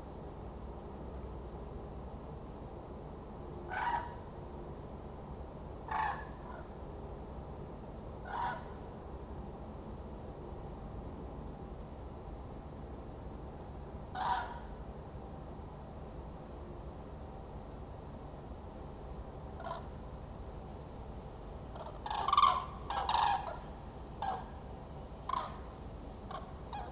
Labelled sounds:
Common Crane (Grus grus)
- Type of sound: nocturnal flight call